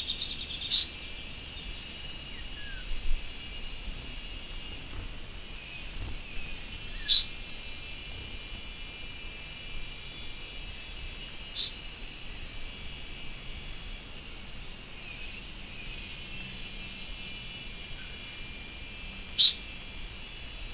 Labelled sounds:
Olivaceous Flatbill (Rhynchocyclus olivaceus)
- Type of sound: call